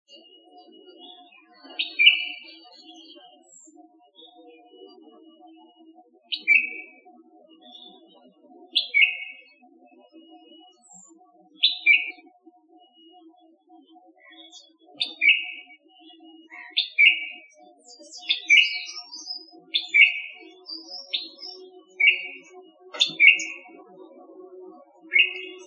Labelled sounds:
Red-whiskered Bulbul (Pycnonotus jocosus)
- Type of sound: song
- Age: adult
- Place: Kurul, Alibag Taluka, Raigad District, Maharashtra, India
- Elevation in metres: 10
- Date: 2020-01-22 07:48
- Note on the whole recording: Little filtering done to remove background hiss. A Coppersmith Barbet can be heard at a distance